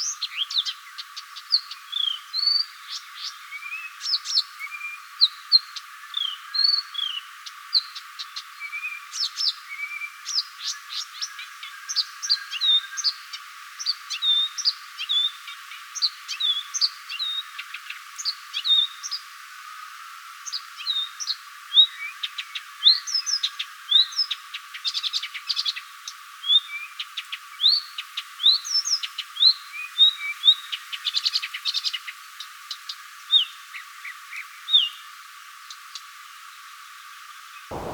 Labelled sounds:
Blyth's Reed Warbler (Acrocephalus dumetorum)
- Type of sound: song